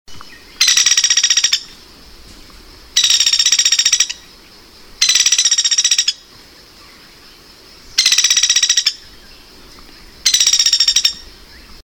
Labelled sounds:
Rufous-bellied Woodpecker (Dendrocopos hyperythrus)
- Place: pangot uttarakhand, India
- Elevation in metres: 2000
- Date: 2012-05-17